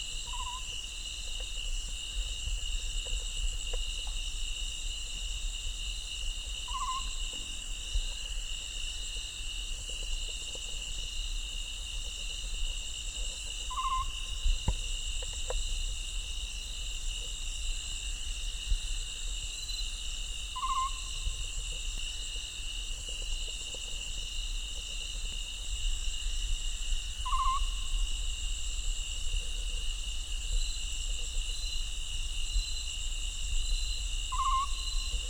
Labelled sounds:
African Scops Owl (Otus senegalensis)
- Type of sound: song
- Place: Le Copalier, Forêt Classée Comoe-Leraba, Cascades, Burkina Faso
- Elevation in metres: 240
- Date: 2011-03-17 21:30